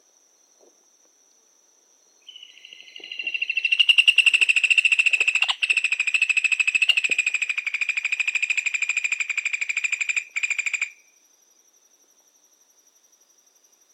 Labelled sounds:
Russet-crowned Crake (Rufirallus viridis)
- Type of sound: call
- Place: Pucapamba (near Pucabamba), Chinchipe, Zamora Chinchipe, Ecuador
- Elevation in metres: 1000
- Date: 2021-07-19 09:00